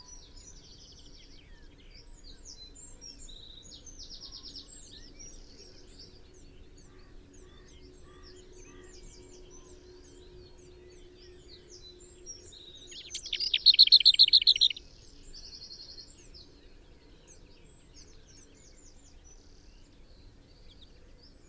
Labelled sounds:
Lesser Whitethroat (Curruca curruca)
- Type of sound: song